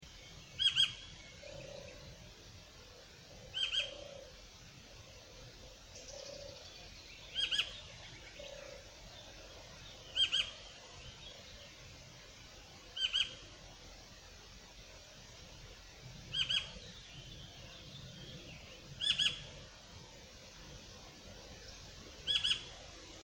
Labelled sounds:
Eurasian Golden Oriole (Oriolus oriolus)
- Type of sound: call
- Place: Romano di Lombardia, Provincia di Bergamo, Lombardia, Italy
- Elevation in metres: 110